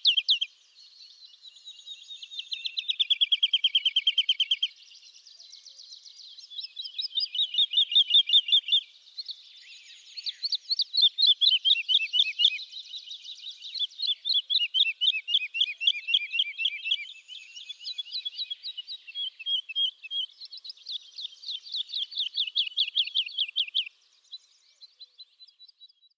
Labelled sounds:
Woodlark (Lullula arborea)
- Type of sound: song